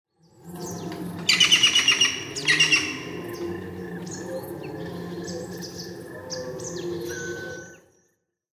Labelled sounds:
European Green Woodpecker (Picus viridis)
- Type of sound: alarm call, flight call
- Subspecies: viridis
- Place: Warszawa, Masovian Voivodeship, Poland
- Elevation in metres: 110
- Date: 2020-09-20 12:00
- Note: Rutting season of Red Deer in the background